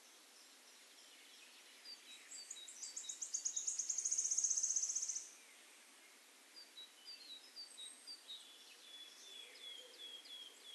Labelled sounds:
Greater Spotted Eagle (Clanga clanga)
- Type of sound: call